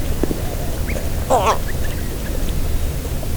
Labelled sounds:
Reddish Egret (Egretta rufescens)
- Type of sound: call
- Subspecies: dickeyi
- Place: Paredones, Ahome, Sinaloa, Mexico
- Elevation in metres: 0
- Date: 2020-06-15 08:00